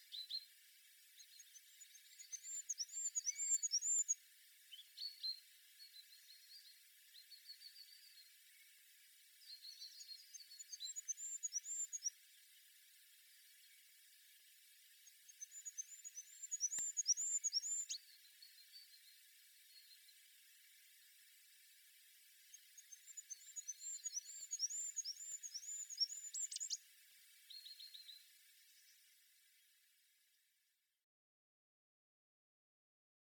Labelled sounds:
Goldcrest (Regulus regulus)
- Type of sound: song